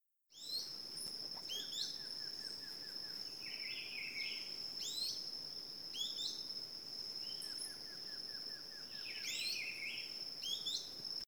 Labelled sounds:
Ochre-cheeked Spinetail (Synallaxis scutata)
- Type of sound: call
- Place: Calilegua National Park, Jujuy, Argentina
- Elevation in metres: 790
- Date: 2017-01-15 08:00